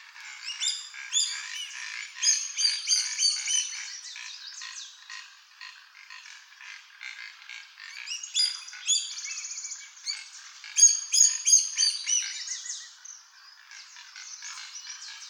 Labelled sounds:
Common Black Hawk (Buteogallus anthracinus)
- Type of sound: song